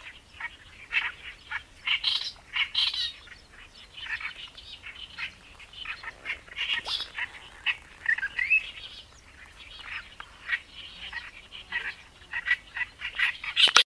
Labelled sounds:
Clamorous Reed Warbler (Acrocephalus stentoreus)
- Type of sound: song